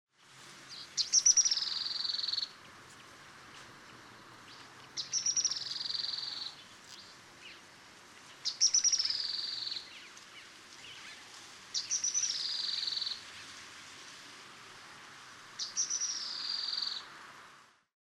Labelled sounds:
Namaqua Warbler (Phragmacia substriata)